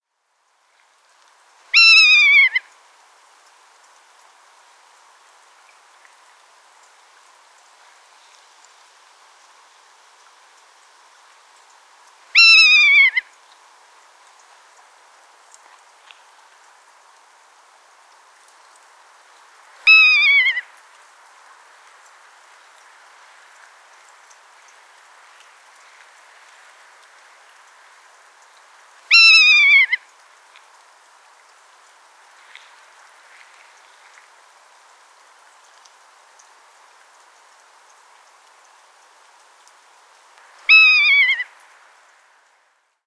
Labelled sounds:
Rough-legged Buzzard (Buteo lagopus)
- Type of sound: alarm call
- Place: Åre Municipality, Jämtlands län, Sweden
- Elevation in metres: 500
- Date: 2015-05-17 07:00
- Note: Adult near nest